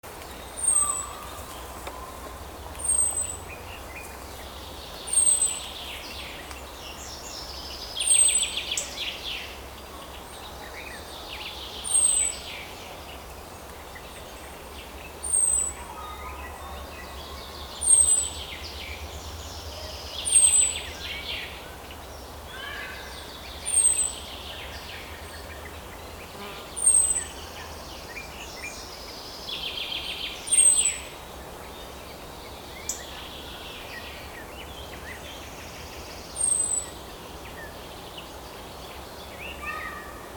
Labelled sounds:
European Robin (Erithacus rubecula)
- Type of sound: alarm call
- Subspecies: tataricus
- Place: Cheboksary, gorod Cheboksary, Республика Чувашская - Чувашия, Russian Federation
- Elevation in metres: 190
- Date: 2014-06-08 10:00